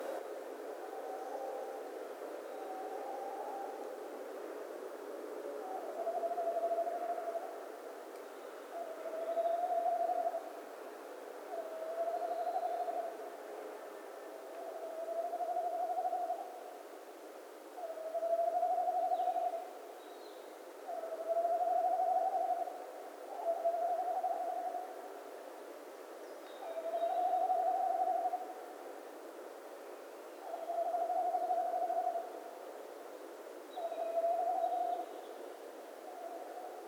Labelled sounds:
Tawny Owl (Strix aluco)
- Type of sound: song
- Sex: male
- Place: Fischach (near Augsburg), Schwaben, Bayern, Germany
- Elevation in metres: 500
- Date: 2016-06-24 22:00
- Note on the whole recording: "..& Trill" -- in mixed forest --sound was trapped .(hab.2b) ...vielen dank an 'katha u. max', die meinen recorder vorort brachten!